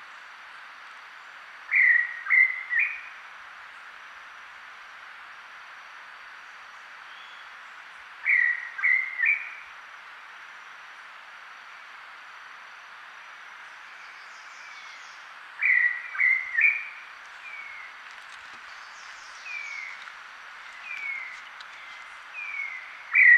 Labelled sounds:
Brown Tinamou (Crypturellus obsoletus)
- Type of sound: call